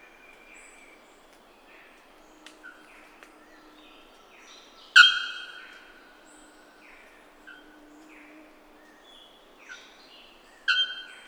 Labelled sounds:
Bare-throated Bellbird (Procnias nudicollis)
- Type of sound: canto